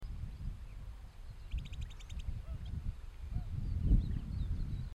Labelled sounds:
Red-kneed Dotterel (Erythrogonys cinctus)
- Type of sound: call
- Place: Werribee Treatment Plant, Victoria, Australia
- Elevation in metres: 0
- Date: 2013-12-24 10:00
- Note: A bird calling from a wetland